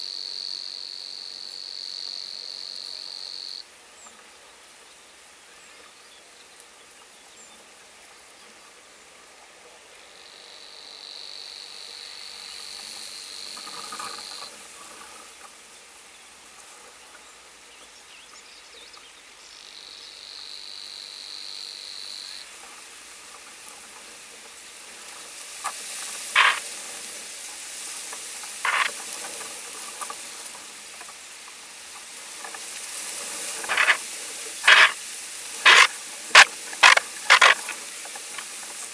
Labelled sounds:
Savi's Warbler (Locustella luscinioides)